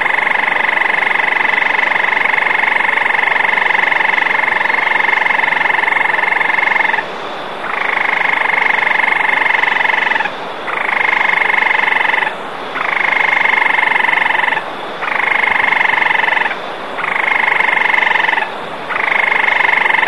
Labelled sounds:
Stiles's Tapaculo (Scytalopus stilesi)
- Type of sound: song